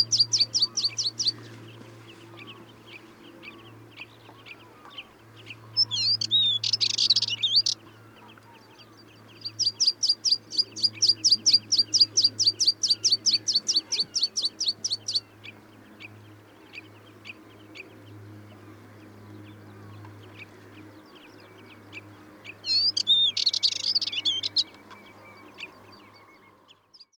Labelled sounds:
Spectacled Warbler (Curruca conspicillata)
- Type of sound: song